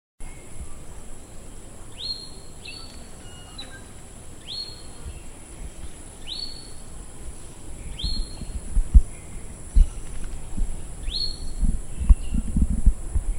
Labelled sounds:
Principe Sunbird (Anabathmis hartlaubii)
- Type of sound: call
- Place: Santo Antonio, Principe, Sao Tome
- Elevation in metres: 110
- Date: 2013-04-23 07:00